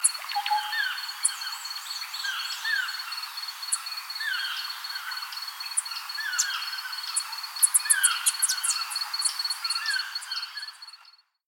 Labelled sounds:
Blue-necked Tanager (Stilpnia cyanicollis)
- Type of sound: call, flight call
- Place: Napo: V.Sumaco: 1 km S "Wild Sumaco Lodge", Ecuador
- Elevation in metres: 1500
- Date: 2017-10-20 07:00